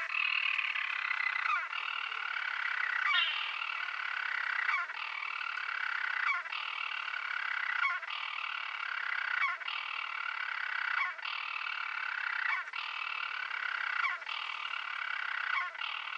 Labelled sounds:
European Storm Petrel (Hydrobates pelagicus)